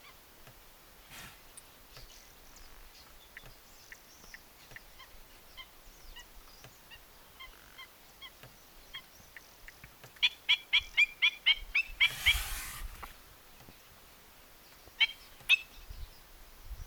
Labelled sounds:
Black-winged Stilt (Himantopus himantopus)
- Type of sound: call
- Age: adult
- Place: Soutpan area, Soutpan, Free State, South Africa
- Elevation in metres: 1200
- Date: 2022-05-01 12:30